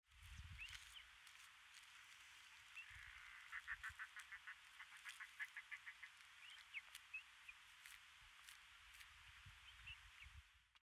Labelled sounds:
Northern Fulmar (Fulmarus glacialis)
- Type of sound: call, flight call
- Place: Great Britain, Conwy Principal Area, Wales, United Kingdom
- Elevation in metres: 160
- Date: 2021-06-06 17:00